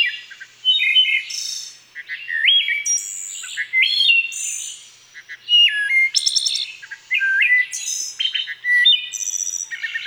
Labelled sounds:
Wood Thrush (Hylocichla mustelina)
- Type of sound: dawn song